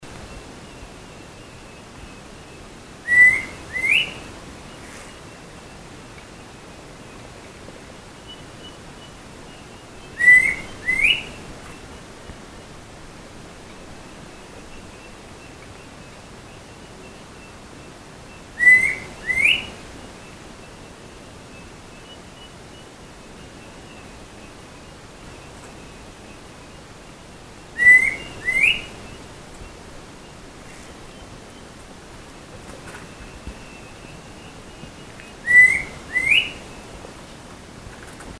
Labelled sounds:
Santa Marta Antpitta (Grallaria bangsi)
- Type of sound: song
- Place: El Dorado ProAves Reserve, Magdalena, Colombia
- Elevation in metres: 1930
- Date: 2012-01-16 16:49